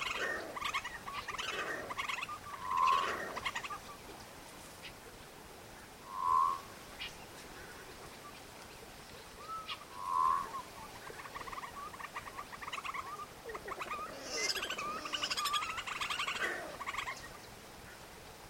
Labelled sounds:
Black Crake (Zapornia flavirostra)
- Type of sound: song